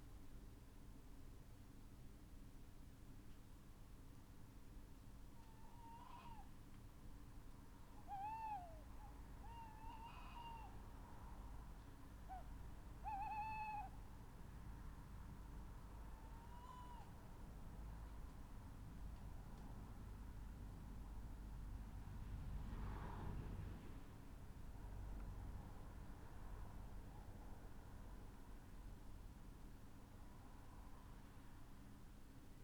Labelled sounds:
Tawny Owl (Strix aluco)
- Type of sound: call